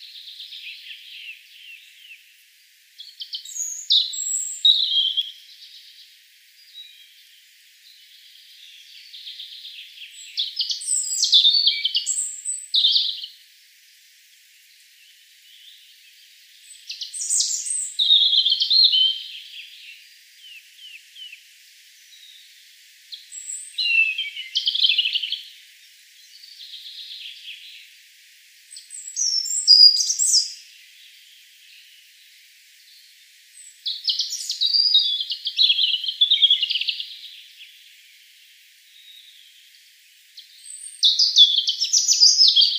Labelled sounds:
European Robin (Erithacus rubecula)
- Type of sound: song